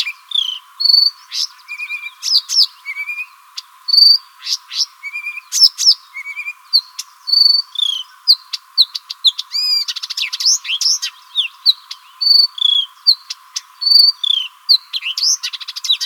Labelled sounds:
Blyth's Reed Warbler (Acrocephalus dumetorum)
- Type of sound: song